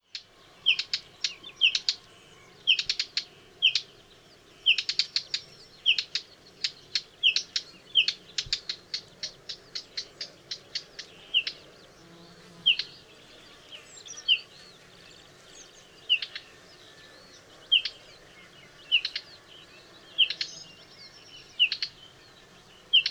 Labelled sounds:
Whinchat (Saxicola rubetra)
- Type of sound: alarm call, call
- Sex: male
- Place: Norra Långsbo, Delsbo, Hälsingland, Sweden
- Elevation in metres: 50
- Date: 2020-06-27 07:03
- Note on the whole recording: Recorded: General observations: Bushes close to a stream in a farmland area. Male whinchat calling from a twig at the top of a willow. Other distinguishable species: Sound classification and rendering: Svensson, Mullarney and Zetterström, 2009, Collins Bird Guide, Second Edition, HarperCollinsPublishers Recording equipment: Dodotronic Hi-sound Stereo AOL Parabolic Microphone, Olympus LS-P4 Recorder